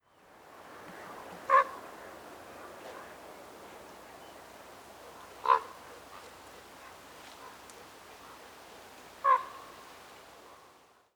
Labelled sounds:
Northern Raven (Corvus corax)
- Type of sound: flight call
- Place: Gmina Milicz (near Ruda Sułowska), milicki, Województwo dolnośląskie, Poland
- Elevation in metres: 100
- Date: 2020-10-24 09:55
- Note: Fish pond complex, ME 66, ZOOM H5